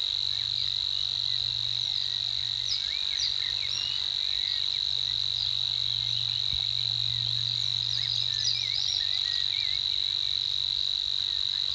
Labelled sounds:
Savi's Warbler (Locustella luscinioides)
- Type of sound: song